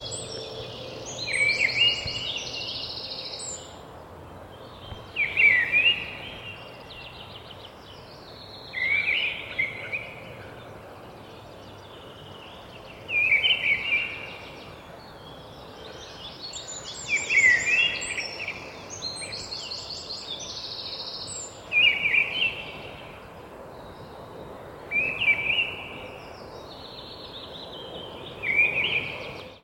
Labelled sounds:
Mistle Thrush (Turdus viscivorus)
- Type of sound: song
- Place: Berlin, Berlin, Germany
- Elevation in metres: 70
- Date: 2013-05-01 00:00
- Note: slow song